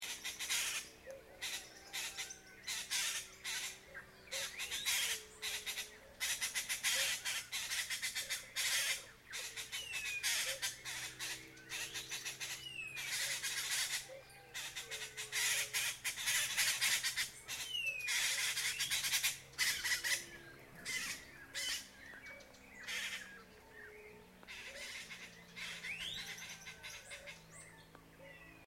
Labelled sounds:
San Blas Jay (Cyanocorax sanblasianus)
- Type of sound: call
- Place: Rancho Primavera, El Tuito, Jalisco, Mexico
- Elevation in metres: 587
- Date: 2010-05-23 7:41
- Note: more defined calls of just two individuals of mob